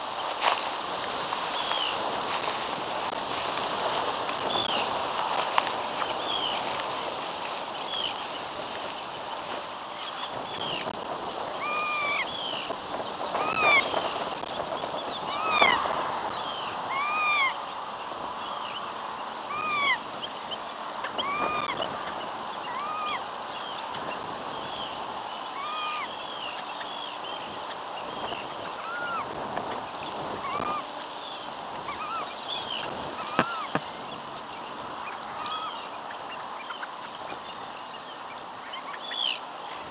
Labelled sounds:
Horned Grebe (Podiceps auritus)
- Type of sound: call
- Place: Northeastern Region, Iceland
- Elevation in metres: 40
- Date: 2018-07-27 06:00